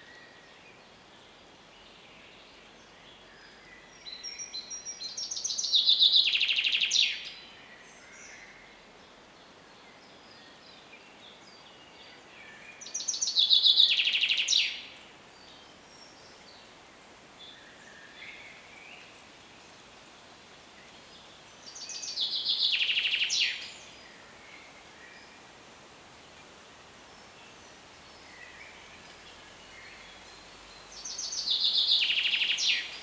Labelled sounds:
Common Chaffinch (Fringilla coelebs)
- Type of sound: song